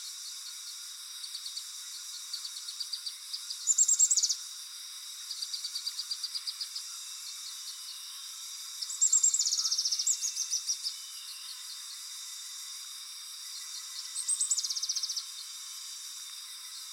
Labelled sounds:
Tiny Sunbird (Cinnyris minullus)
- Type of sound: song
- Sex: male
- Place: Lompole, Bandundu, Mai-Ndombe, Congo (Democratic Republic)
- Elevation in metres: 360
- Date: 2022-12-25